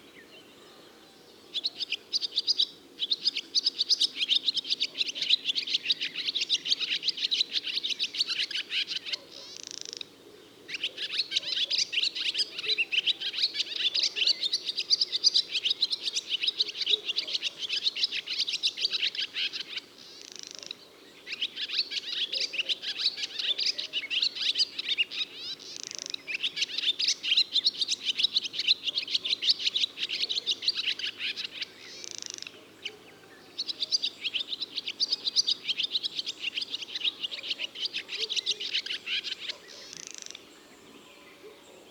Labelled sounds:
Barn Swallow (Hirundo rustica)
- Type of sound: song
- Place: Penderi, Valles pagasts, Latvia
- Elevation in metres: 40
- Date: 2005-07-10 05:35